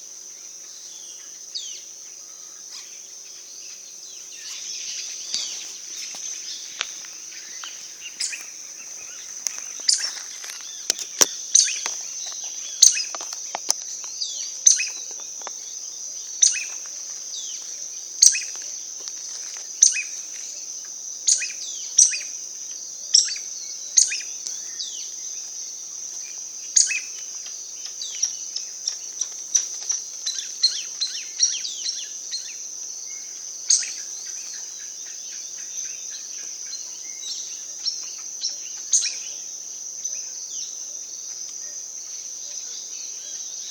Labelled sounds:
Groove-billed Ani (Crotophaga sulcirostris)
- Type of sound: call